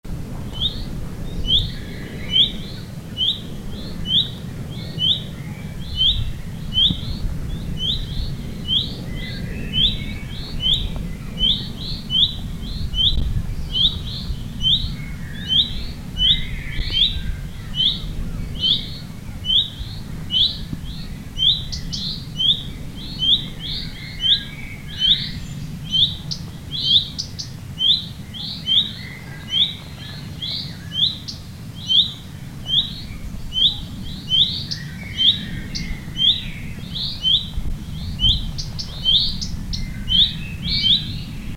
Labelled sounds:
Common Redstart (Phoenicurus phoenicurus)
- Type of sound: call
- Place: Hallands Väderö, Sweden
- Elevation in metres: 10
- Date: 2019-05-23 11:56